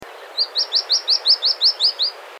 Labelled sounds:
Tropical Gnatcatcher (Polioptila plumbea)
- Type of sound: song
- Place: Reserva Montecano, Falcon, Venezuela
- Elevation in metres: 50
- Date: 2006-12-17